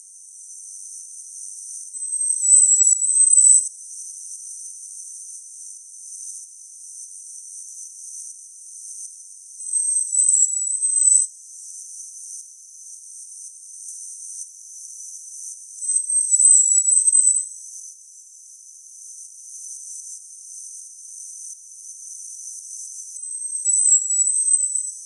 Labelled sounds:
Bicol Ground Warbler (Robsonius sorsogonensis)
- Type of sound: song
- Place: Real, Quezon, Calabarzon, Philippines
- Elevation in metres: 700
- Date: 2019-04-05 17:30
- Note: HI Pass/Lo Pass filters